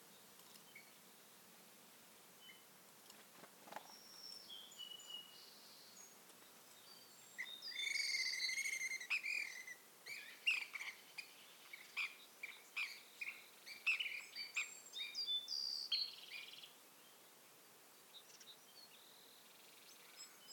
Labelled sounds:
Ash-throated Flycatcher (Myiarchus cinerascens)
- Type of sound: call